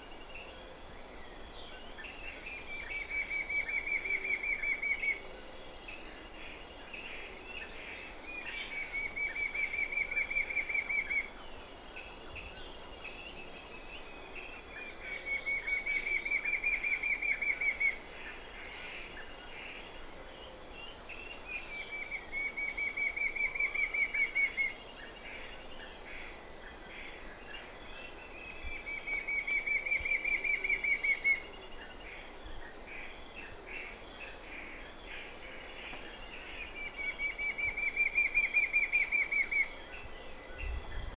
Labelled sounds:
Curve-billed Scythebill (Campylorhamphus procurvoides)
- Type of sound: song